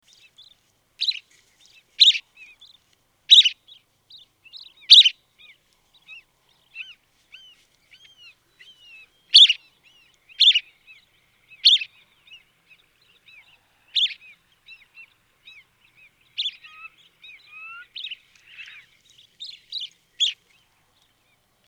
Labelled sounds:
Aleutian Tern (Onychoprion aleuticus)
- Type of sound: call
- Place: Kalsin Bay, Kodiak Island, Alaska, United States
- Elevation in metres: 0
- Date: 2013-06-16 10:30